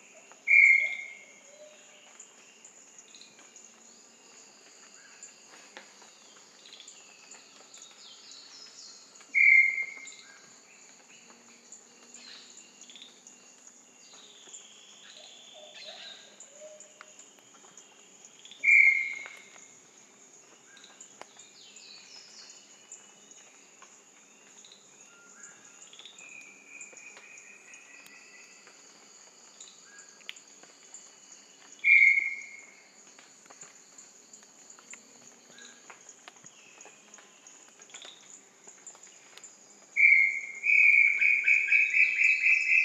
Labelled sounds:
Brown Tinamou (Crypturellus obsoletus)
- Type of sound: song